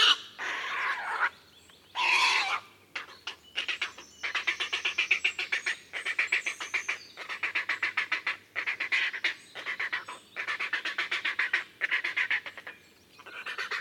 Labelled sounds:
Grey Heron (Ardea cinerea)